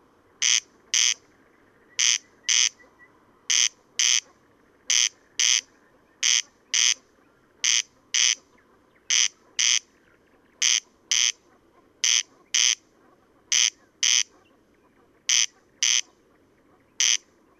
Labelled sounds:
Corn Crake (Crex crex)
- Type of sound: song